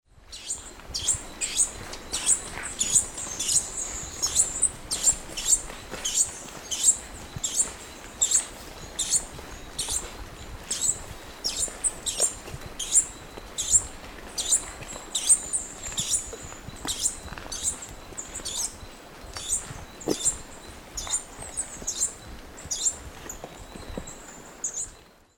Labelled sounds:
Rufous-crested Tanager (Creurgops verticalis)
- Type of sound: begging call
- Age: juvenile
- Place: Napo: upper Cordillera de los Huacamayos, Ecuador
- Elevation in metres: 1950